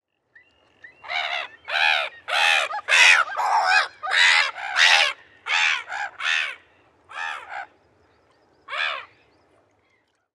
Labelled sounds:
Black-headed Gull (Chroicocephalus ridibundus)
- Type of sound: call
- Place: Bådahällan, Umeå Municipality, Västerbotten County, Sweden
- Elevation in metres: 0
- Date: 2023-04-21 05:00